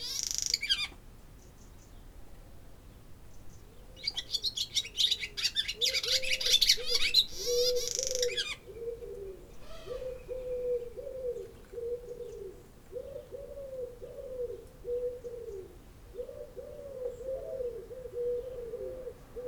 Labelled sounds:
Barn Swallow (Hirundo rustica)
- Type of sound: call